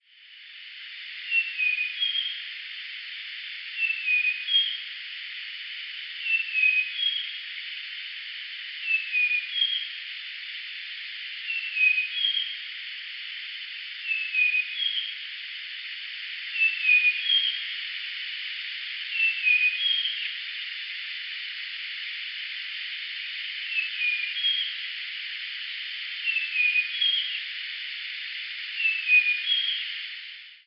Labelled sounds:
Large Niltava (Niltava grandis)
- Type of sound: song
- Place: Kutapanjang, Kabupaten Gayo Lues, Aceh, Indonesia
- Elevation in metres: 1820
- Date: 2017-04-21 14:54
- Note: Recording equipment: Marantz PMD-661 mkIII / Sennheiser ME 67 Recording modified with Audacity 2.2.0: - normalized (-0.5 dB) - high pass filter (2000 Hz / rolloff 48 dB) - low pass filter (3500 Hz / rolloff 48 dB) - fade in /fade out